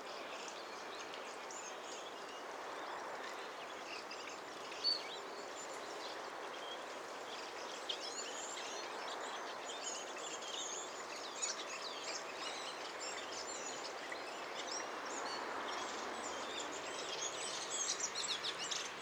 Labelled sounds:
Common Chiffchaff (Phylloscopus collybita)
- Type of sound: call